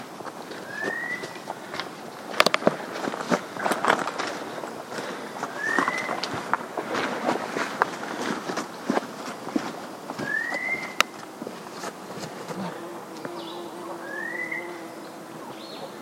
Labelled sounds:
Ruddy-capped Nightingale-Thrush (Catharus frantzii)
- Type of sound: call
- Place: Boquete, Chiriqui, Panama
- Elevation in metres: 2500
- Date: 2012-08-11 09:30
- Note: Bird not seen, at 2500 meters, on our way to the top of the volcano